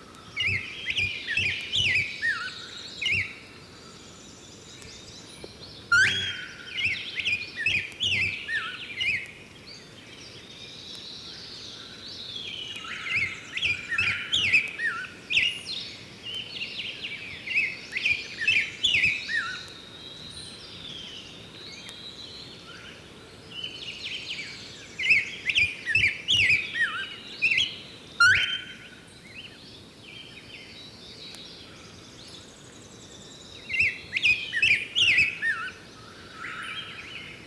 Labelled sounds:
Golden Grosbeak (Pheucticus chrysogaster)
- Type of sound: song